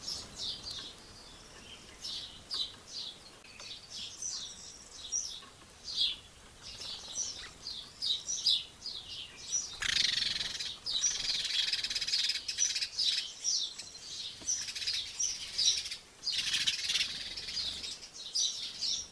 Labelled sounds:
House Sparrow (Passer domesticus)